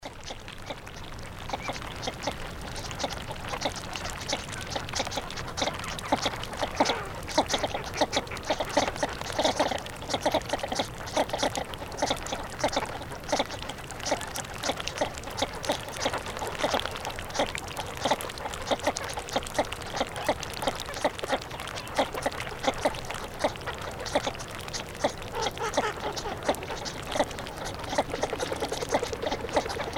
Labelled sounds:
Northern Shoveler (Spatula clypeata)
- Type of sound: call
- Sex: male
- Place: Henderson Bird Viewing Preserve, Henderson, Nevada, United States
- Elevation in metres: 500
- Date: 2013-02-09 07:30